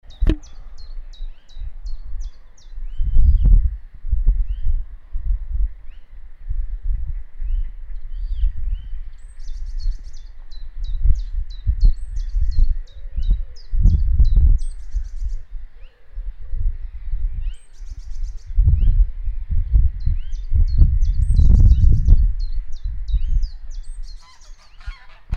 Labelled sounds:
Western Marsh Harrier (Circus aeruginosus)
- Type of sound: call
- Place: Gmina Milicz (near Ruda Milicka), milicki, Województwo dolnośląskie, Poland
- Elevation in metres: 110
- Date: 2016-04-21 07:00
- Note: Recording was not modifited, bird heard from reedbed